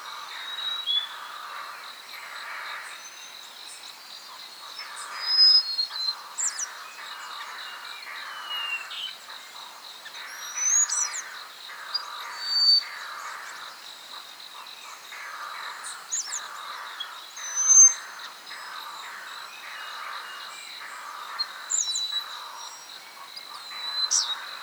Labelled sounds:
Rufous-headed Tailorbird (Phyllergates heterolaemus)